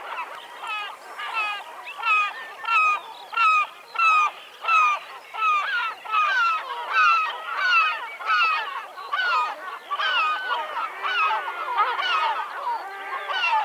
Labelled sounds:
Vega Gull (Larus vegae)
- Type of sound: call